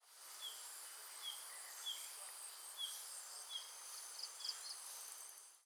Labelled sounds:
Green-backed Flycatcher (Ficedula elisae)
- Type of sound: call
- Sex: male
- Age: juvenile
- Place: Taman Botani Shah Alam, Selangor, Malaysia
- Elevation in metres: 50
- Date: 2022-12-28 07:30